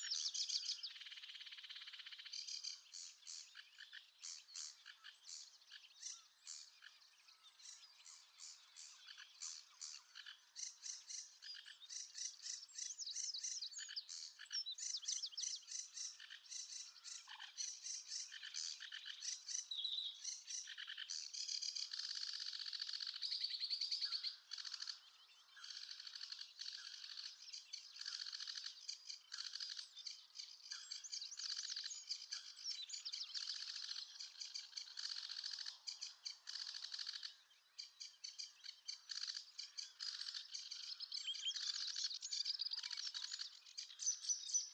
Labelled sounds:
Sedge Warbler (Acrocephalus schoenobaenus)
- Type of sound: song